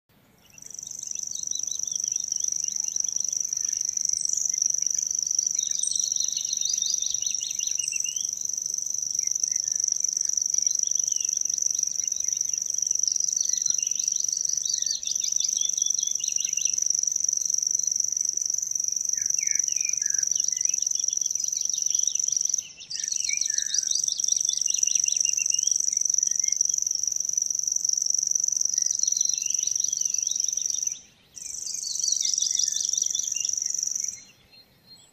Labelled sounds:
Common Grasshopper Warbler (Locustella naevia)
- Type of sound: song
- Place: Brandenburg (near Spreenhagen), Brandenburg, Germany
- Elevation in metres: 40
- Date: 2017-05-14 06:14